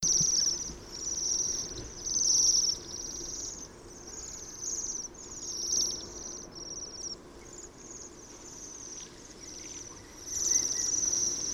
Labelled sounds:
Bohemian Waxwing (Bombycilla garrulus)
- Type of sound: song
- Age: adult
- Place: Dalgången 23, Karlshamn, Blekinge län, Sweden
- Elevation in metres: 20
- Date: 2022-10-21 16:00